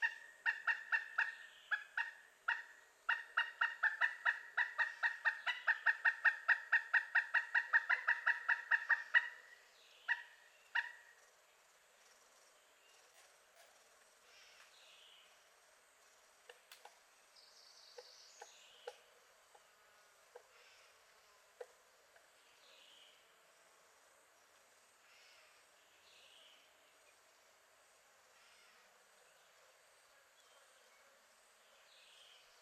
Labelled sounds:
Pileated Woodpecker (Dryocopus pileatus)
- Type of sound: call